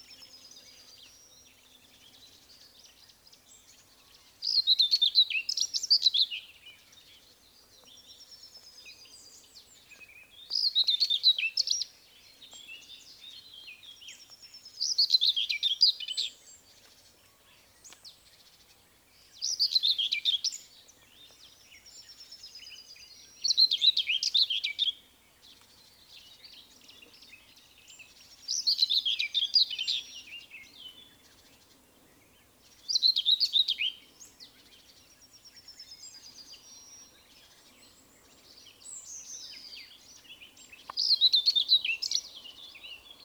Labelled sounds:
Common Whitethroat (Curruca communis)
- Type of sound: song